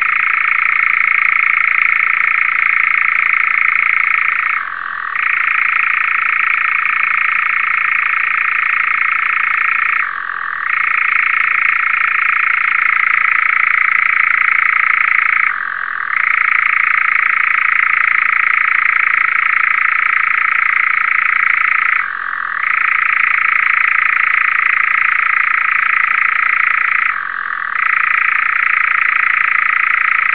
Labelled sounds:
European Nightjar (Caprimulgus europaeus)
- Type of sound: song